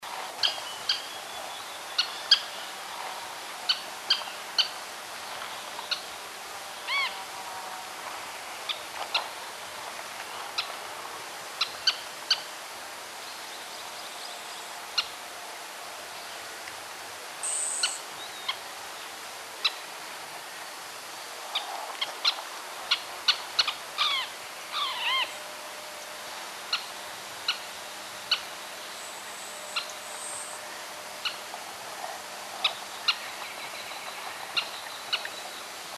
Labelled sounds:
Grey-capped Flycatcher (Myiozetetes granadensis)
- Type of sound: call
- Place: Rio Purus, Santa Rosa do Purus, Acre, Brazil
- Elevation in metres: 200
- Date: 2008-08-05 12:15
- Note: DCB 626-7